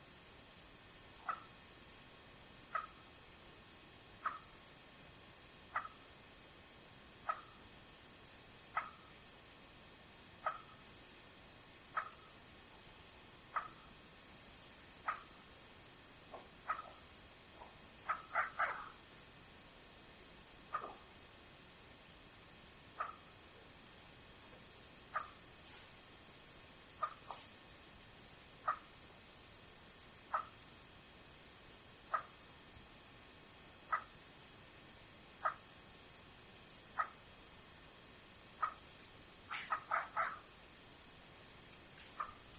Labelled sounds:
Red-billed Malkoha (Zanclostomus javanicus)
- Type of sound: call
- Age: adult
- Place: Klias Forest Reserve, Sabah, Borneo, Malaysia
- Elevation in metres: 30
- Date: 2016-04-25 09:00